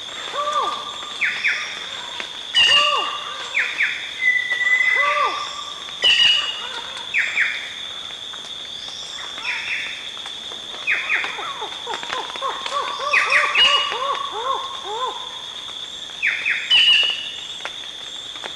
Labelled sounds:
Collared Forest Falcon (Micrastur semitorquatus)
- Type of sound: call